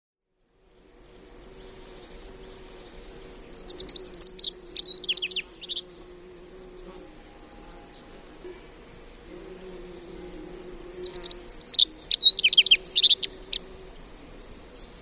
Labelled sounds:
Rock Bunting (Emberiza cia)
- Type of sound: song
- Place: San Giovanni in Fiore, Provincia di Cosenza, Calabria, Italy
- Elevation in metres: 1600
- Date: 2016-07-10 18:32